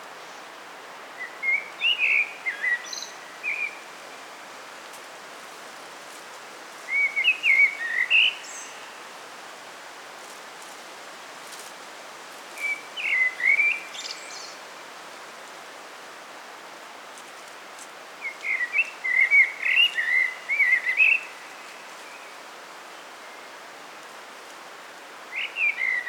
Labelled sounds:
Common Blackbird (Turdus merula)
- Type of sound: song